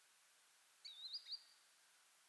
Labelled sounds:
Green Sandpiper (Tringa ochropus)
- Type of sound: flight call
- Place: Thetford, Norfolk, United Kingdom
- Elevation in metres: 10
- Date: 2017-08-08 22:52
- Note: High pass filter, amplified 6dB